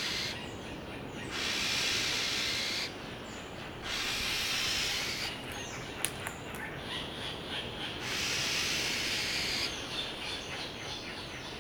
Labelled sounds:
Seychelles Magpie-Robin (Copsychus sechellarum)
- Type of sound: call